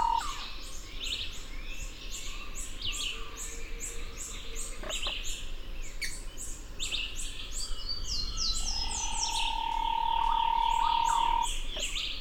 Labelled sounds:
Brown-breasted Bamboo Tyrant (Hemitriccus obsoletus)